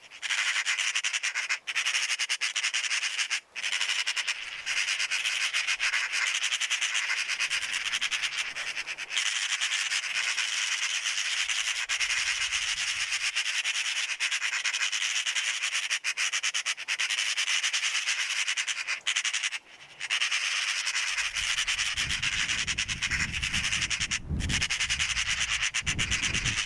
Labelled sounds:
Eurasian Magpie (Pica pica)
- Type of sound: call